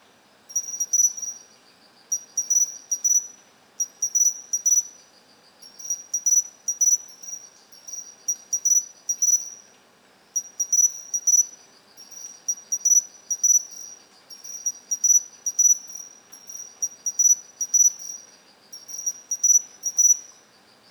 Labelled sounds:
Xenogryllus marmoratus
- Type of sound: calling song